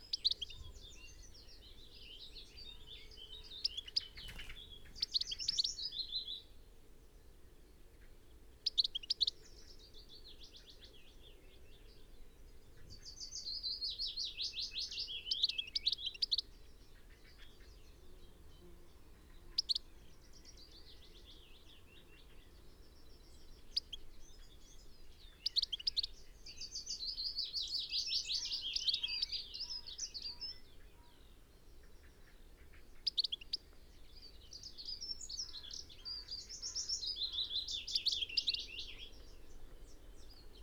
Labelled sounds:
European Goldfinch (Carduelis carduelis)
- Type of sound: song